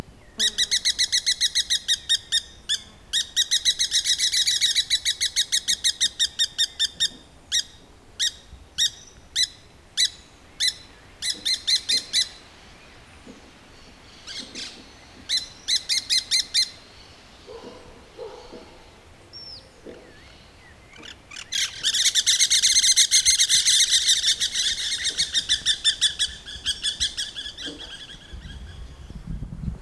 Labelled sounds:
Grey-breasted Parakeet (Pyrrhura griseipectus)
- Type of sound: call, song
- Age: adult
- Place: Guaramiranga, Ceará, Brazil
- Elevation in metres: 800
- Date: 2023-02-19 07:30